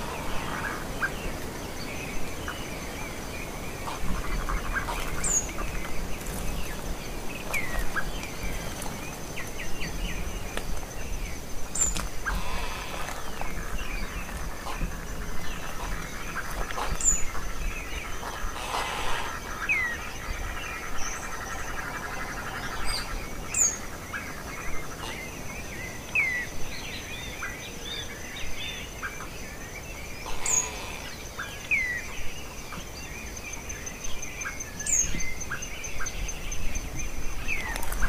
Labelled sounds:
Greater Ani (Crotophaga major)
- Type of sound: call